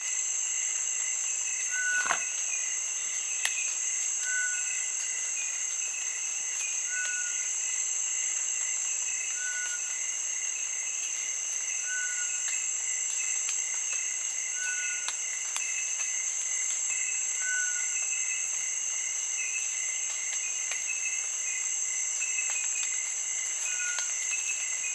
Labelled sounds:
White-tailed Alethe (Alethe diademata)
- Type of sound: song
- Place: Ankasa Game Reserve, Ghana
- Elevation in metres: 80
- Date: 2018-04-29 07:30
- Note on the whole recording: Natural calls of a single bird in dense woods